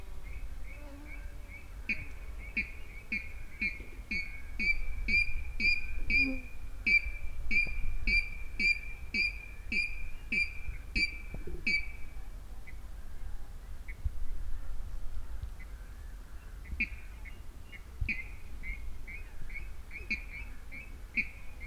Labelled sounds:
Brown-cheeked Rail (Rallus indicus)
- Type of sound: song
- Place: Ikh Tashgay, Dornod, Mongolia
- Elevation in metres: 700
- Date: 2014-06-11 21:00
- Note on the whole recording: second bird in background